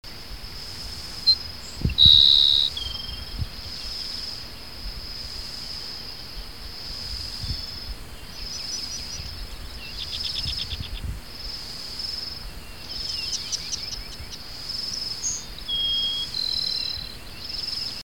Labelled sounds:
Grassland Sparrow (Ammodramus humeralis)
- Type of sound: song
- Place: About 1.5 km north of El Porvenir. El Porvenir, Beni Biological Station (Beni)., Bolivia
- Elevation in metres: 200
- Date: 1995-02-09